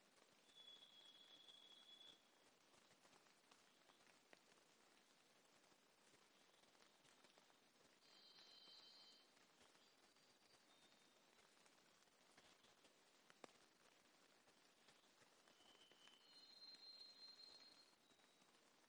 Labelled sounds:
Varied Thrush (Ixoreus naevius)
- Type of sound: song